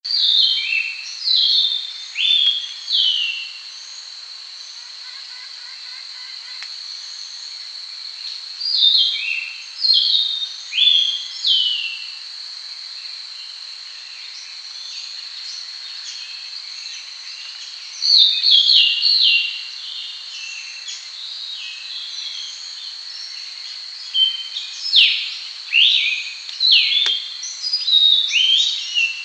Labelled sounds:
Spot-throat (Modulatrix stictigula)
- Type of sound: song
- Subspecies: pressa
- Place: Nyumbanitu, Udzungwa Mts, Iringa Region, Tanzania
- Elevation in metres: 1720
- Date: 1992-03-23 06:35